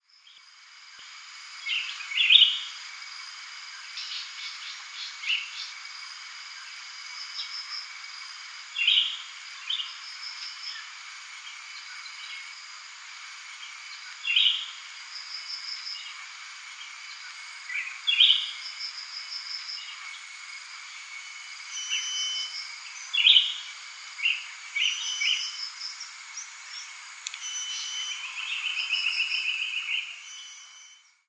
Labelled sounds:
Blue-throated Bee-eater (Merops viridis)
- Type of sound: call
- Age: adult
- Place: Taman Botani Shah Alam, Selangor, Malaysia
- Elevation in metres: 50
- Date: 2023-12-02 13:00